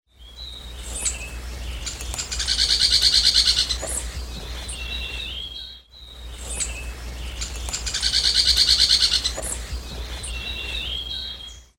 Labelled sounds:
Smoky-brown Woodpecker (Leuconotopicus fumigatus)
- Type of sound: call, rattle call
- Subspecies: fumigatus
- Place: Napo: 'Cabañas San Isidro', 1-2 km SW Cosanga, Ecuador
- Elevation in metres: 2050